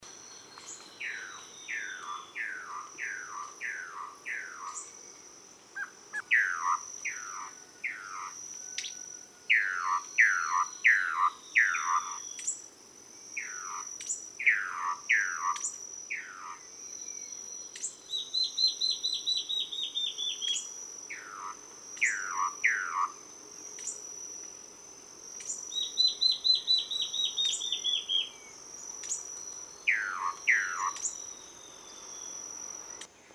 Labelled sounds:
Coraya Wren (Pheugopedius coraya)
- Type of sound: call
- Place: Serra dos Carajás. Near airport, Brazil
- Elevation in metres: 650
- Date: 2002-01-28 07:41